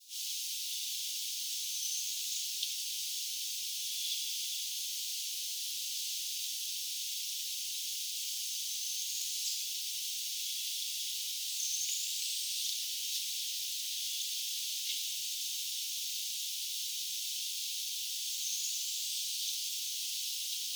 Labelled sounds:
Barred Owl (Strix varia)
- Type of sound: begging call
- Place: Clemson, Pickens County, South Carolina, United States
- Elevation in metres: 220
- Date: 2016-04-21 20:30